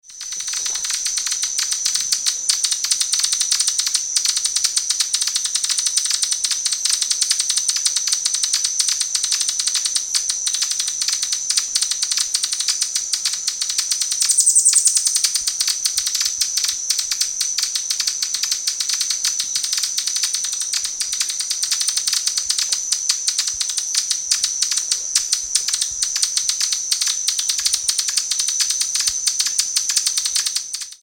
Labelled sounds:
Crimson Topaz (Topaza pella)
- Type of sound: display
- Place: Mana, piste ONF Dégrad Florian, French Guiana
- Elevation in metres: 20
- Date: 2010-08-31
- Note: at least 2 males together above a little creek at dusk